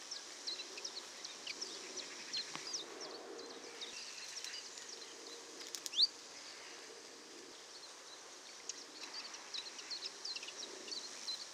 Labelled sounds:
Common Chiffchaff (Phylloscopus collybita)
- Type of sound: alarm call, call
- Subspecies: tristis
- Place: Herblay, Val-d'Oise, Île-de-France, France
- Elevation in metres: 20
- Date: 2021-12-19 09:00